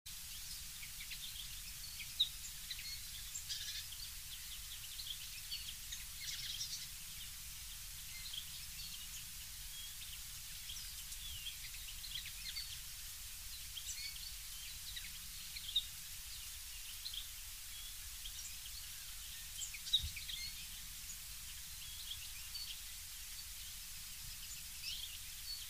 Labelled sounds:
Common Linnet (Linaria cannabina)
- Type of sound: call, flight call, song
- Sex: female, male
- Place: arroyo algarbe, hinojos, huelva, andalucía, Spain
- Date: 2016-01-14
- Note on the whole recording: Parte 4 de 9. Como este arroyo posee árboles en medio de un intrincado zarzal allí los pardillos se sienten seguros para socializar, descansar y acudir por la noche a dormir. Este songscape de pardillo representa la actividad de estas aves allí a lo largo de la tarde, y a pesar de que se escuchan otras muchas especies el pardillo siempre está presente en mayor o menor medida. En general la zona es un cauce de arroyo casi seco, a penas con algunos charcos por la poca precipitación que ha habido este otoño, rodeado de todo un mosaico de ecosistemas. En parte de las orillas persiste lo que sería la vegetación natural, que serían grandes álamos, tarajales y carrizos, pero los agricultores han mondado gran parte de la estructura vegetal del cauce. Más allá se alternan pinares, restos de alcornocales, eriales, algún viñedo y cercados para ganado. El tramo en el que está hecha la grabación conserva un tipido zarzal alternado con carrizales y algunos álamos dentro de esa maraña vegetal. Además concserva algo de corriente y dado que tuvo agua en lo peor del verano estuvo actuando de bebedero